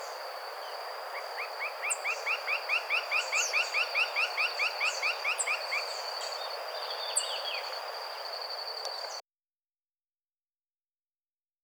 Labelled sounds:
Lineated Woodpecker (Dryocopus lineatus)
- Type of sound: song
- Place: Valera (near Cocachimba), Bongará Province, Amazonas, Peru
- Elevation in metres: 1900
- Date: 2023-10-28 09:30